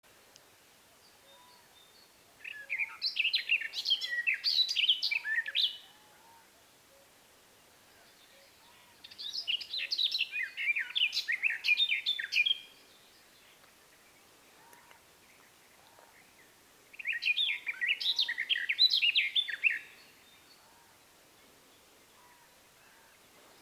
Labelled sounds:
Barred Warbler (Curruca nisoria)
- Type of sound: song
- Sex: male
- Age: adult
- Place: Malyi Ermuchash, Kilemarskiy Rayon, Mari El Republic, Russian Federation
- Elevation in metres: 90
- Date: 2023-06-26 04:30